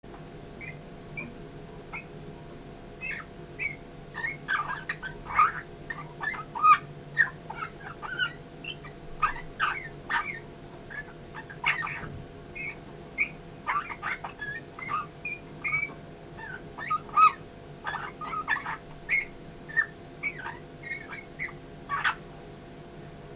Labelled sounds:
Eurasian Bullfinch (Pyrrhula pyrrhula)
- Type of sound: song
- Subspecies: pyrrhula
- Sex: male
- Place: Cheboksary, gorod Cheboksary, Chuvashia, Russian Federation
- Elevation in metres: 160
- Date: 2017-03-10 11:00